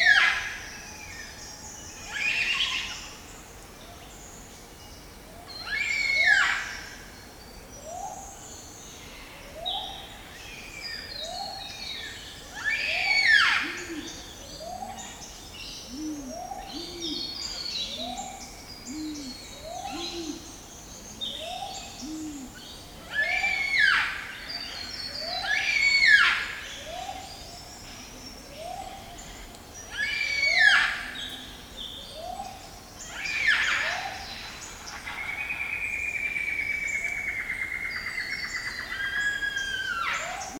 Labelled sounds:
Yellow-tailed Black Cockatoo (Zanda funerea)
- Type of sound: call